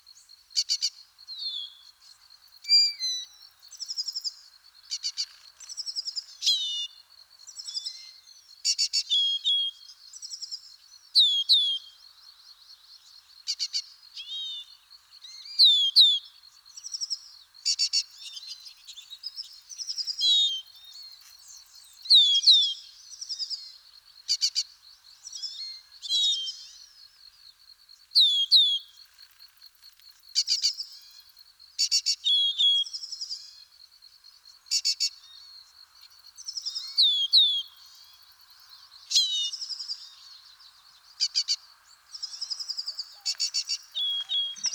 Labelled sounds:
Lesser Goldfinch (Spinus psaltria)
- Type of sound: call
- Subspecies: psaltria
- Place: Guadalupe Hidalgo, Soledad Etla, Oaxaca, Mexico
- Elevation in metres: 1600
- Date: 2022-07-29 09:46